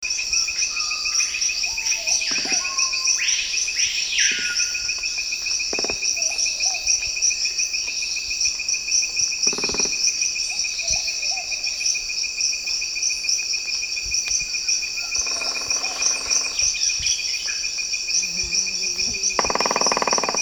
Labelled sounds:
Chestnut Woodpecker (Celeus elegans)
- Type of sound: drumming
- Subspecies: citreopygius
- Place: Puerto Maldonado, Tambopata, Madre de Dios, Peru
- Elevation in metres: 200
- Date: 2012-11-16 08:00